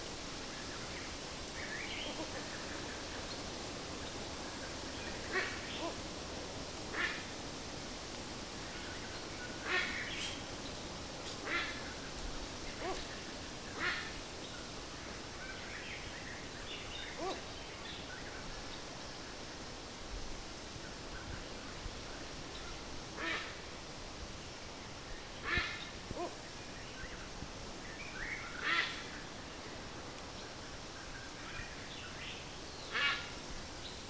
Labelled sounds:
Black-and-white-casqued Hornbill (Bycanistes subcylindricus)
- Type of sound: call